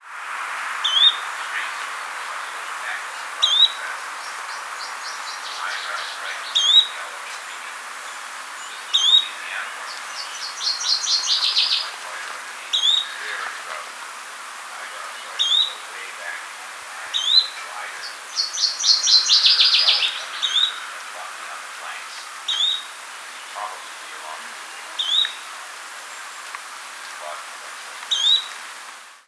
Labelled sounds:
Yellow-bellied Flycatcher (Empidonax flaviventris)
- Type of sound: call
- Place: Division No. 1, Subd. U (near Tors Cove), Division No. 1, Newfoundland and Labrador, Canada
- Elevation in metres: 40
- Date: 2009-07-02 09:00
- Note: This was a well seen bird in spruce/fir woods seen roadside near Tors Cove, Newfoundland. This first call was a natural call given spontaneously. I applied a high-pass filer at 1300 Hz and it is a short section of a longer cut. The call intervals are natural